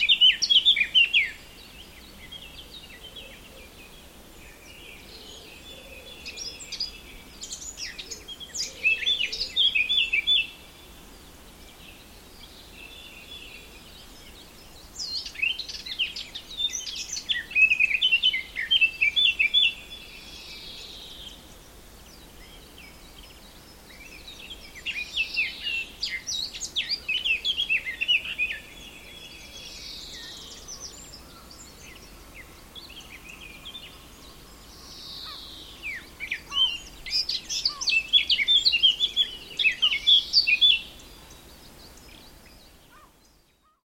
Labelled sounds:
Eurasian Blackcap (Sylvia atricapilla)
- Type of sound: song